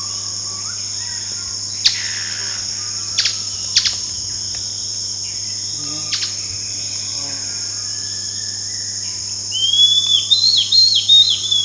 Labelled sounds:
Hairy-crested Antbird (Rhegmatorhina melanosticta)
- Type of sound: call